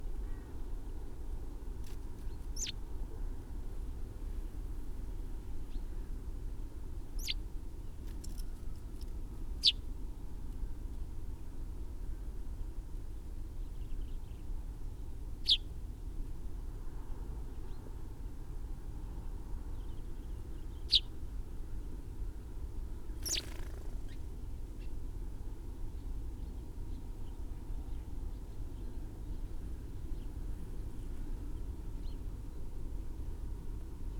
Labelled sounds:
Eurasian Tree Sparrow (Passer montanus)
- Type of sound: call
- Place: Ryedale District (near Helperthorpe), North Yorkshire, England, United Kingdom
- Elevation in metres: 80
- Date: 2014-01-24 08:57